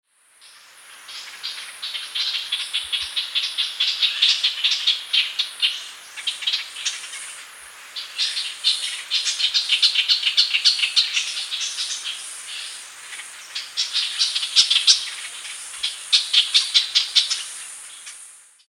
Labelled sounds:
Ochraceous Bulbul (Alophoixus ochraceus)
- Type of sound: call
- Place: Kaeng Krachan National Park, Thailand
- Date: 1998-02-04